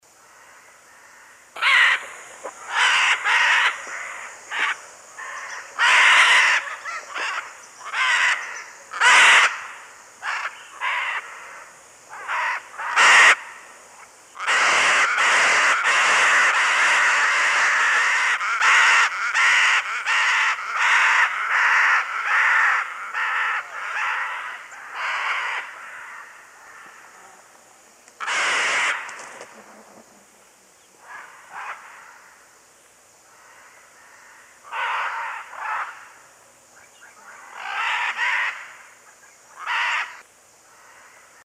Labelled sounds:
Scarlet Macaw (Ara macao)
- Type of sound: alarm call, flight call
- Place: Igarapé do Franquinho, Ilha do Bailique, Arquipélago do Bailique, Macapá, Amapá, Brazil
- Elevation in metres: 10
- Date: 1996-11-16 9:00